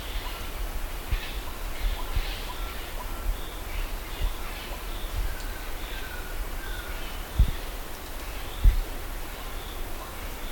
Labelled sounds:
Cauca Guan (Penelope perspicax)
- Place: SFF Otún Quimbaya, vereda La Suiza, Colombia
- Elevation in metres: 1950
- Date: 2001-07-04